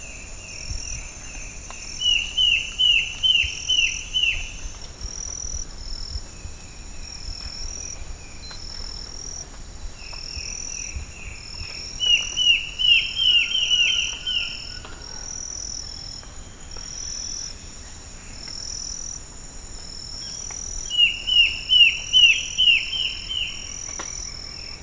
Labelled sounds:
Black-headed Antbird (Percnostola rufifrons)
- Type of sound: song
- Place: Silves, Amazonas, Brazil
- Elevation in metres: 40
- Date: 2016-07-03 08:00